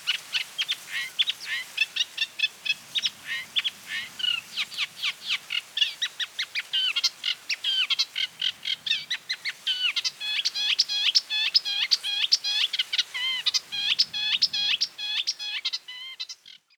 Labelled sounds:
Eurasian Reed Warbler (Acrocephalus scirpaceus)
- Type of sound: song